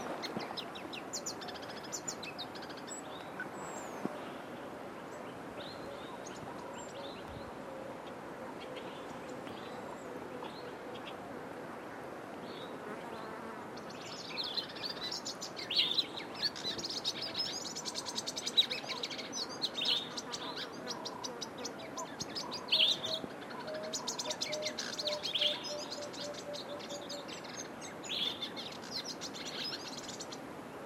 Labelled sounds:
Ashy Flycatcher (Muscicapa caerulescens)
- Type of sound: song
- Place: Port Alfred, Western District, Eastern Cape, South Africa
- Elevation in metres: 240
- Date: 2018-04-27 10:30
- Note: A bit of mimicry of Grey Sunbird included in this song from a bird sitting on a low bush in a deep wooded valley in autumn